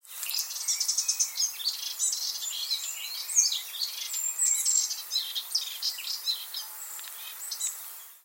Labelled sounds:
Melodious Warbler (Hippolais polyglotta)
- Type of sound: song
- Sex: male
- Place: Sete Fontes, São Victor (near Braga) Braga, Portugal
- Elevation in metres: 220
- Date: 2022-05-31 12:45